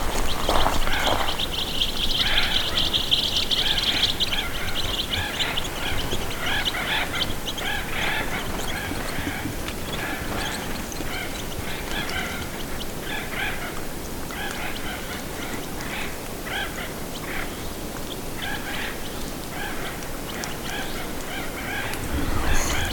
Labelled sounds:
Red Crossbill (Loxia curvirostra)
- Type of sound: flight call
- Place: Cypress Picnic Area, Mount Lemmon, Pima County, Arizona, United States
- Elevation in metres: 1800
- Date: 2018-02-14 08:26
- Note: Type 6 red crossbill flight calls made by a flock of about 20 birds as they flew in and landed on Chihuahua pines. Equipment: Sony PCM-M10 recorder and a Sennheiser ME67 microphone. Edits to the file: trimmed and normalized to -3 dB